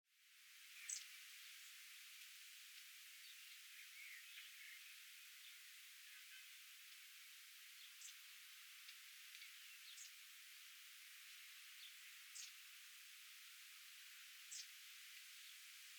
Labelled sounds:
Long-tailed Tit (Aegithalos caudatus)
- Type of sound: call
- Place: Fernelmont, Namur, Wallonie, Belgium
- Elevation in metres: 170
- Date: 2017-06-04 19:00
- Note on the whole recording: A group of 6/7 birds. Two different calls. Low frequencies (background noise) filtered and sound amplified